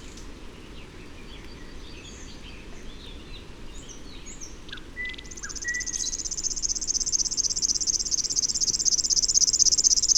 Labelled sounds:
River Warbler (Locustella fluviatilis)
- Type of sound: song